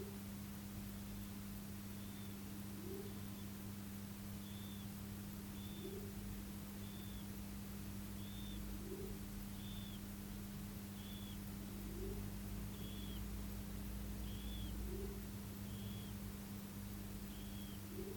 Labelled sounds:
Dunlin (Calidris alpina)
- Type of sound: nocturnal flight call
- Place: Great Britain (near Dunfermline), Fife, Scotland, United Kingdom
- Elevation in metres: 80
- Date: 2021-05-10 01:31